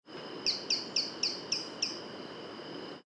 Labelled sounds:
Silvery-fronted Tapaculo (Scytalopus argentifrons)
- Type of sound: call
- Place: Tapantí NP, Cartago, Costa Rica
- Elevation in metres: 1250
- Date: 2010-03-16 17:20